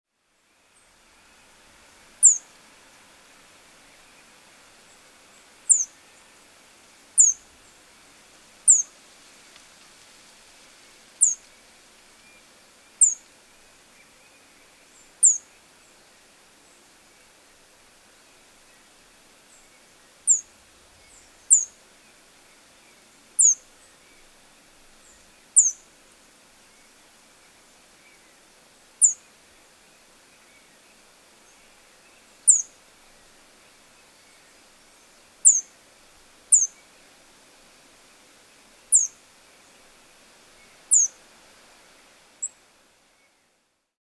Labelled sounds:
Gilt-edged Tanager (Tangara cyanoventris)
- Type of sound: chamado
- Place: Pindobas IV - Alto do Ribeirãozinho, Conceicao do Castelo-ES, Espírito Santo, Brazil
- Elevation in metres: 1060
- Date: 2017-10-20 06:30
- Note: remarks:1 indivíduo adulto; habitat:Mata Atlântica; recorder:Sony PCM-M10; microphone:Sennheiser ME-066; volume setting:6.; weather:Ensolarado